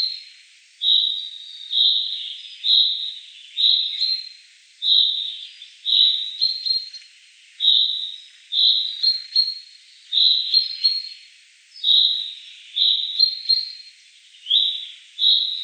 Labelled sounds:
Common Chaffinch (Fringilla coelebs)